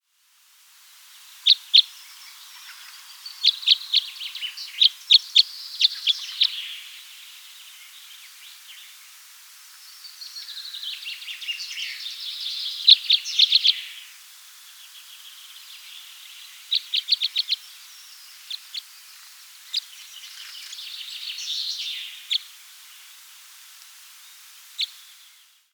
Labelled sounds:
Red Crossbill (Loxia curvirostra)
- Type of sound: call
- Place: Tromsdalen, Verdal, Nord-Trøndelag, Norway
- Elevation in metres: 260
- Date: 2016-04-12 17:00